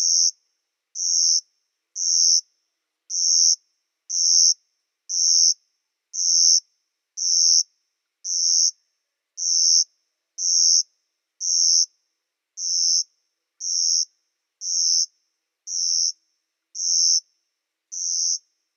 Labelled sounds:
Baikal Bush Warbler (Locustella davidi)
- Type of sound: song